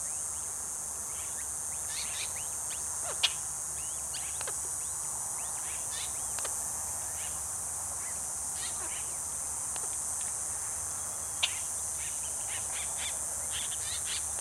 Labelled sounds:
Great-tailed Grackle (Quiscalus mexicanus)
- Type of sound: call